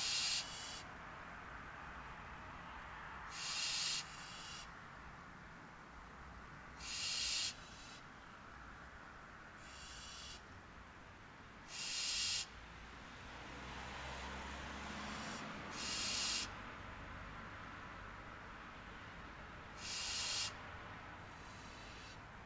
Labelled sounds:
Western Barn Owl (Tyto alba)